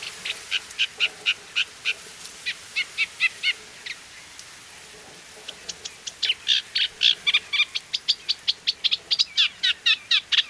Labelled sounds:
Eurasian Reed Warbler (Acrocephalus scirpaceus)
- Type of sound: song